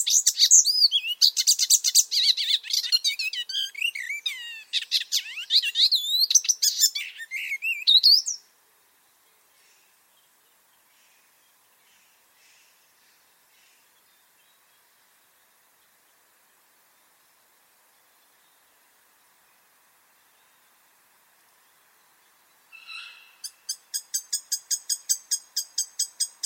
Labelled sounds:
Icterine Warbler (Hippolais icterina)
- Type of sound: song